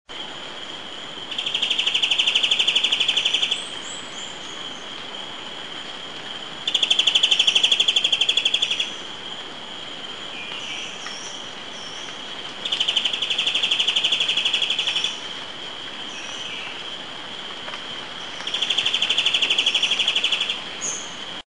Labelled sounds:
Trilling Gnatwren (Ramphocaenus melanurus)
- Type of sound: song
- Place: Refúgio Ecológico Charles Darwin, Igarassu, Pernambuco, Brazil
- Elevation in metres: 30
- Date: 2004-07-03 08:00
- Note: edge of forest, in undergrowth